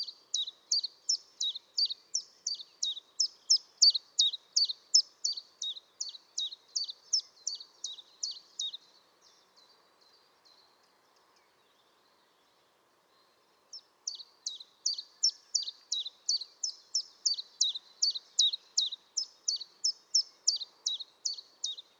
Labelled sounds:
Common Chiffchaff (Phylloscopus collybita)
- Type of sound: song